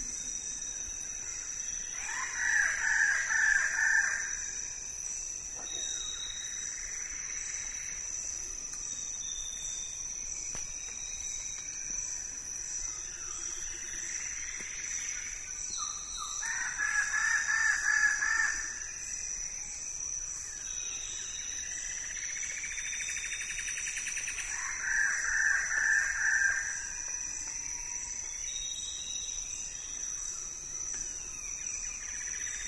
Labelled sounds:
Standardwing (Semioptera wallacii)
- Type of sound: song